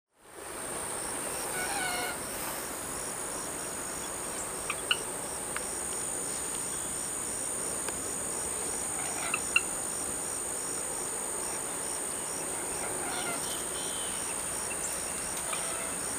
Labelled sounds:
Sora (Porzana carolina)
- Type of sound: call
- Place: Viera Wetlands, Florida, United States
- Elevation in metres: 10
- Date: 2016-11-08 10:01
- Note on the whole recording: in thick cattails